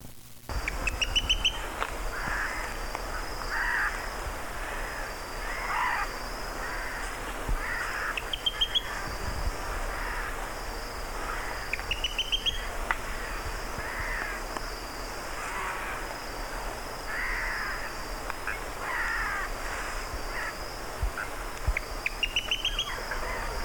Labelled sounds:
Pearly-vented Tody-Tyrant (Hemitriccus margaritaceiventer)
- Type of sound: Song
- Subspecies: auyantepui
- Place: Bolivar, Pioneer Soldier Monument (Km. 140), Venezuela
- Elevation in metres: 1100
- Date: 1994-07-11